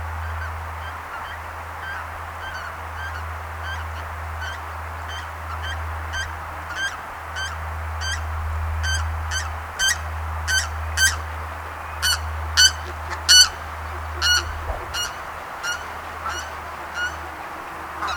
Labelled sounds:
Lesser White-fronted Goose (Anser erythropus)